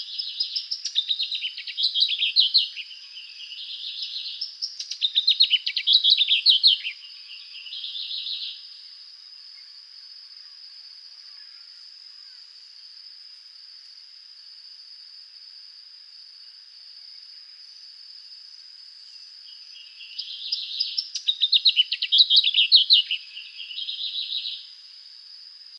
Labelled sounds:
Two-banded Warbler (Myiothlypis bivittata)